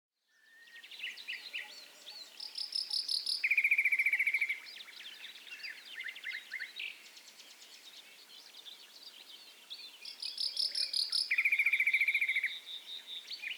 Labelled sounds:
Common Nightingale (Luscinia megarhynchos)
- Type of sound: song
- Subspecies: africana
- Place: Darkesh, Maneh Va Samalqan, North Khorasan Province, Iran
- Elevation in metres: 1200
- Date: 2022-04-30 06:40